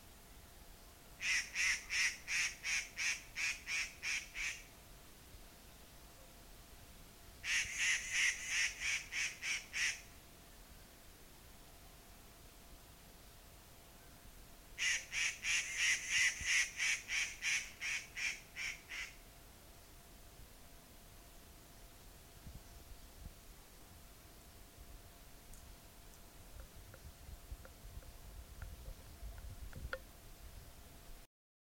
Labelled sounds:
Grey Treepie (Dendrocitta formosae)
- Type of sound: call